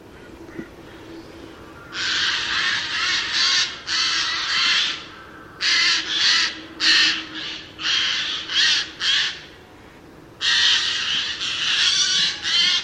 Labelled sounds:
Eurasian Jay (Garrulus glandarius)
- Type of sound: call
- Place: Birieux, La Dombes, Ain, France
- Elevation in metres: 280
- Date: 2018-09-29 07:30